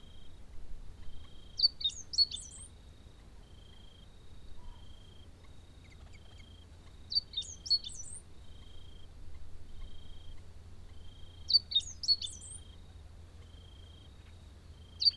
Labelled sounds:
Pampa Finch (Embernagra platensis)
- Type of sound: call, song
- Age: adult
- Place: Departamento Colón, Entre Ríos, Argentina
- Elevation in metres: 20
- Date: 2020-07-15 17:00